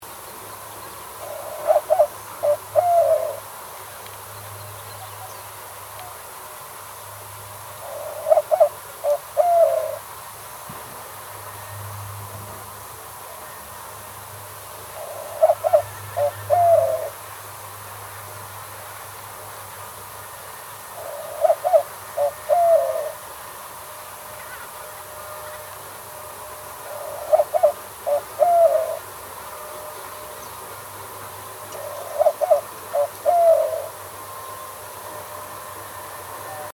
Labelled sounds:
White-winged Dove (Zenaida asiatica)
- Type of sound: song
- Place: Laguna Division Conservation Area, Yuma County, Arizona, United States
- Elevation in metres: 50
- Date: 2021-05-13 08:30